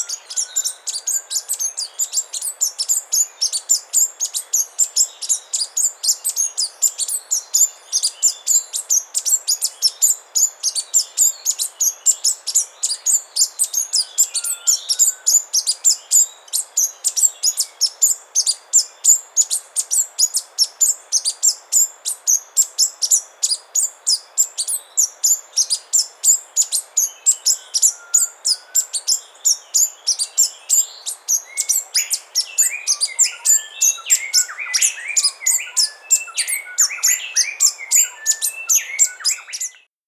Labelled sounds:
Plushcap (Catamblyrhynchus diadema)
- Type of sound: song
- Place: Ibagué, Tolima, Colombia
- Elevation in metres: 2300
- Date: 2020-07-23 08:00
- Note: same ind. as XC578575